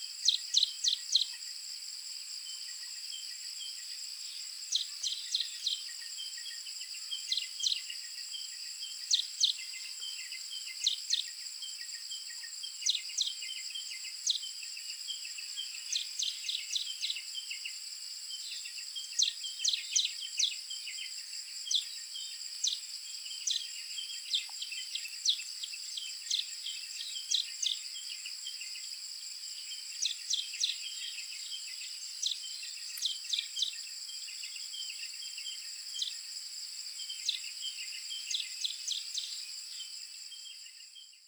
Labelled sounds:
Rufescent Prinia (Prinia rufescens)
- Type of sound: song